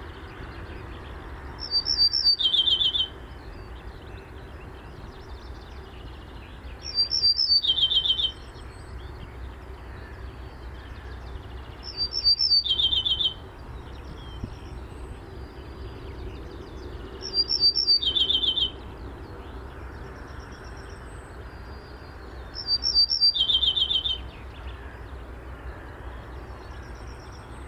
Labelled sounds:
Ortolan Bunting (Emberiza hortulana)
- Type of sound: song